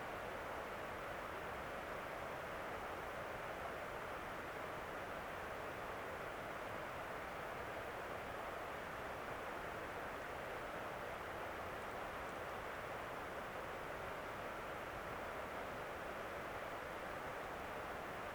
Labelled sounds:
Tawny Owl (Strix aluco)
- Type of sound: song